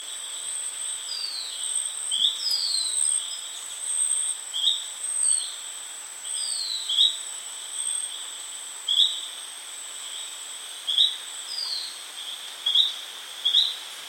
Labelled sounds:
White-plumed Antbird (Pithys albifrons)
- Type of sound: song
- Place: Kourou, piste de la Montagne Plomb, French Guiana
- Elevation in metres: 10
- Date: 2019-04-30 10:30